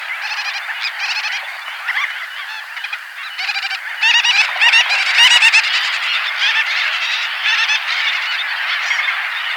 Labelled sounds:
Gull-billed Tern (Gelochelidon nilotica)
- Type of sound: alarm call, call
- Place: Lansargues, Hérault, Occitanie, France
- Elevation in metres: 0
- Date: 2017-05-17 21:30